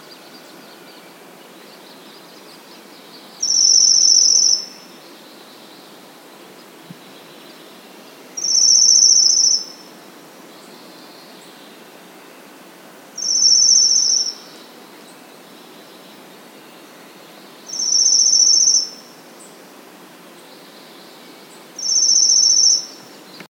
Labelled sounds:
Pale-legged Leaf Warbler (Phylloscopus tenellipes)
- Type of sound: song